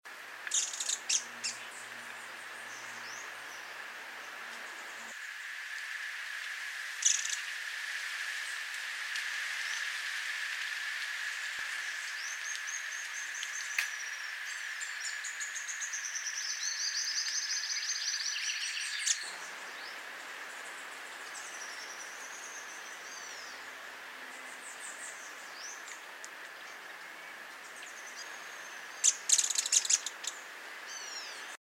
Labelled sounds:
Minas Gerais Tyrannulet (Phylloscartes roquettei)
- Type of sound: call, contact calls
- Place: Caetité-BA, Brazil
- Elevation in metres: 966
- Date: 2009-07-27 08:19